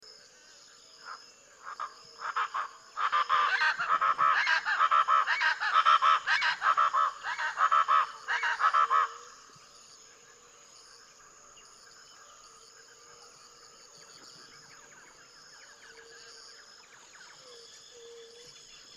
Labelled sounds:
Speckled Chachalaca (Ortalis guttata)
- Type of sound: call
- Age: adult
- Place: Laney Rickman Nature Reserve, Beni Department, Bolivia
- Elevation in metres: 160
- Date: 2021-11-09 06:44
- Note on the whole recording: at least four pairs/groups counter-singing